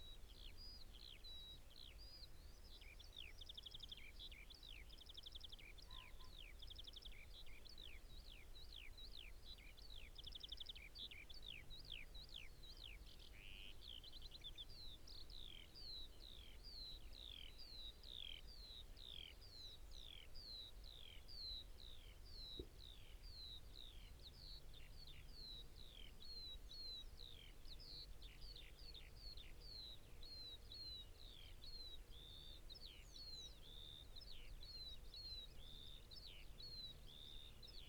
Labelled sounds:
Eurasian Skylark (Alauda arvensis)
- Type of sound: song